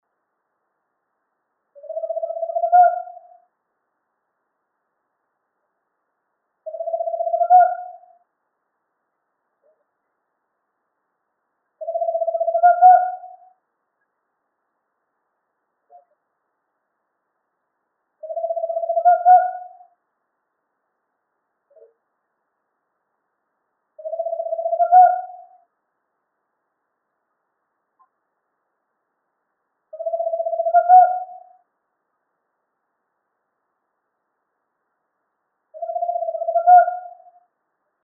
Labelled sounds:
Tropical Screech Owl (Megascops choliba)
- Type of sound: song
- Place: La Pedregoza, Puerto Carreño, Vichada, Colombia
- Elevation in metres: 60
- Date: 2013-01-07 05:00